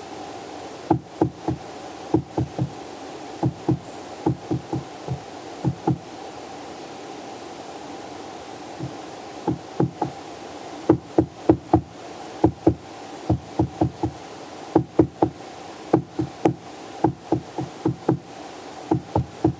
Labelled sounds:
Black Woodpecker (Dryocopus martius)
- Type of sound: drumming